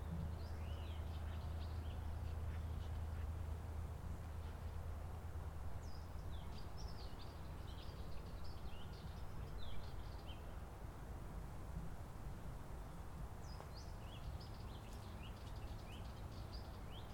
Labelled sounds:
Sardinian Warbler (Curruca melanocephala)
- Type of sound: song